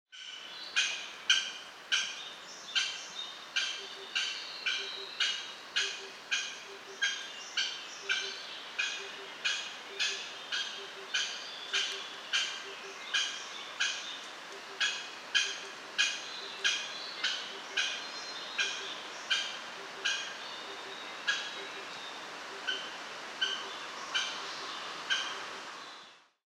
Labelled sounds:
Japanese Green Woodpecker (Picus awokera)
- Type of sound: call
- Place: Mi-ike, Miyazaki Prefecture, Japan
- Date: 2015-05-24 6:00